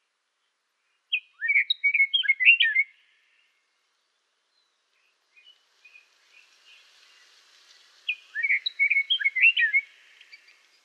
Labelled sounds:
Scott's Oriole (Icterus parisorum)
- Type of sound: song